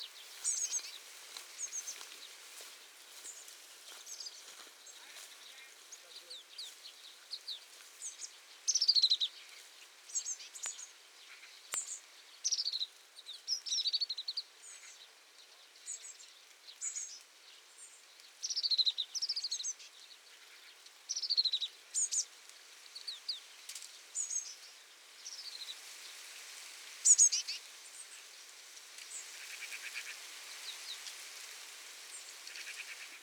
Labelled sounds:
Azure Tit (Cyanistes cyanus)
- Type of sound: call, song
- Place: Ivolginsky District, Buryatiya Republits, Russian Federation
- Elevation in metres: 500
- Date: 2019-06-24 06:00